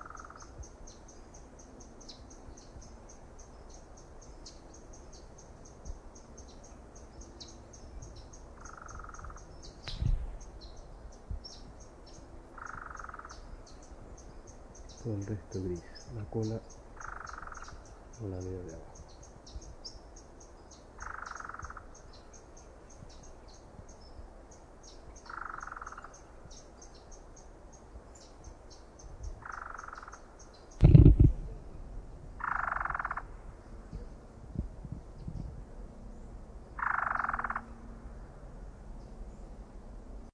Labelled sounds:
Violet-capped Woodnymph (Thalurania glaucopis)
- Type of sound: song